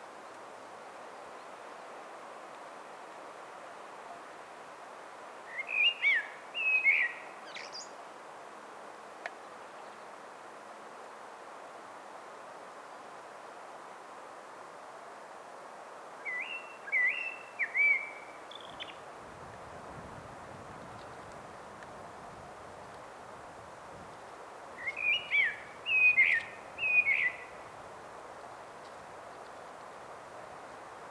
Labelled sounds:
Common Blackbird (Turdus merula)